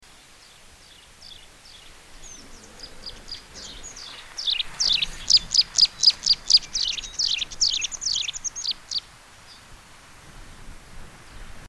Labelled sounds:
Churring Cisticola (Cisticola njombe)
- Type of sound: duet, song
- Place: Chelinda camp area, Nyika NP, Rumphi, Northern Region, Malawi
- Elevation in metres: 2300
- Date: 2023-10-05